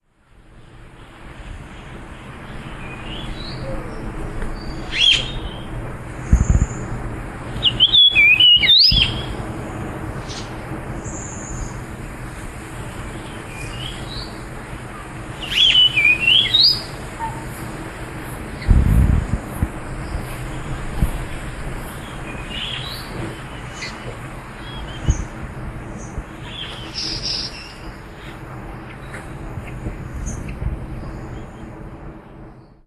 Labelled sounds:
Mountain Fulvetta (Alcippe peracensis)
- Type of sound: call, song
- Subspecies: peracensis
- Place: Fraser's Hill, Pahang, Malaysia
- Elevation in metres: 1200
- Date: 2013-07-23 09:00